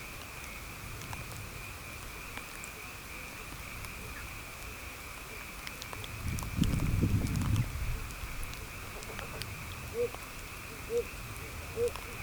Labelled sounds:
Von Schrenck's Bittern (Ixobrychus eurhythmus)
- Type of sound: song